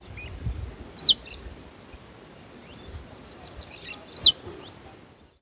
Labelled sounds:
Pampa Finch (Embernagra platensis)
- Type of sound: song
- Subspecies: platensis
- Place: Complexo da Zilda, Carrancas, State of Minas Gerais, Brazil
- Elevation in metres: 1000
- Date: 2022-09-06 11:00